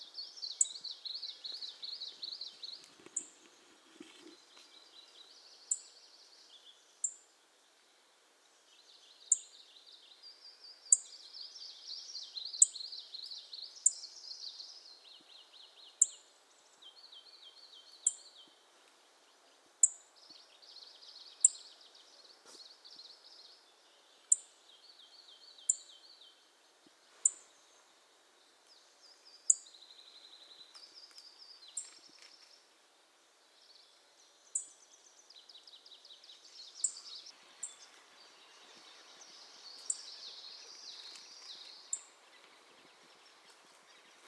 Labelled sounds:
Black-faced Bunting (Emberiza spodocephala)
- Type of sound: call
- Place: Bol'shaya Rechka, Irkutsky District, Irkutskaya oblast', Russian Federation
- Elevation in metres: 460
- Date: 2019-06-18 11:00